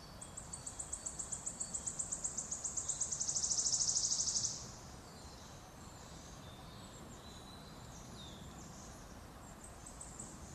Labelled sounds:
Wood Warbler (Phylloscopus sibilatrix)